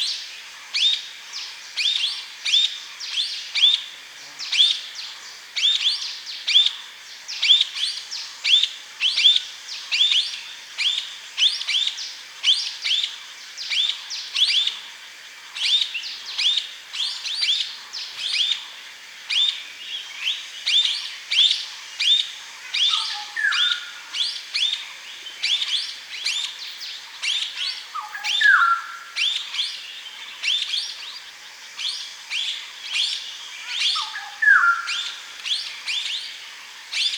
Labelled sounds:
Grey-headed Parakeet (Psittacula finschii)
- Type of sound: song